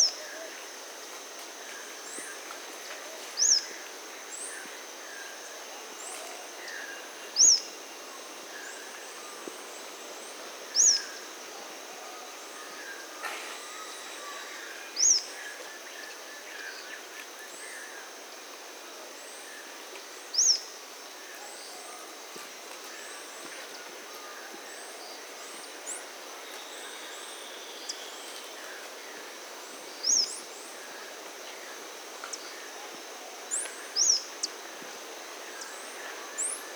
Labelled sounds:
White-fronted Tyrannulet (Phyllomyias zeledoni)
- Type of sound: call